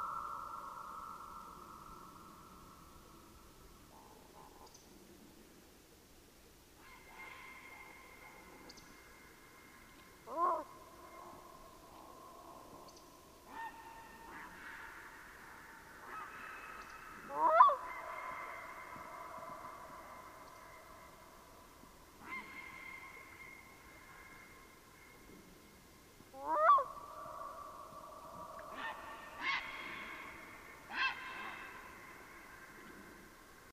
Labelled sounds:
Black-throated Loon (Gavia arctica)